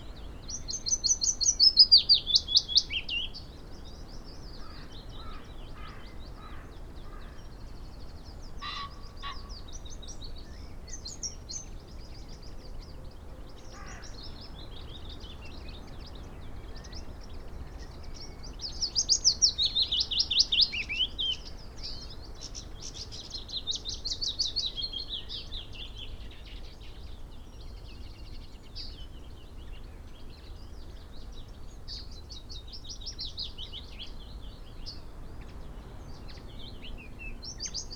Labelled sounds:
Willow Warbler (Phylloscopus trochilus)
- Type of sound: song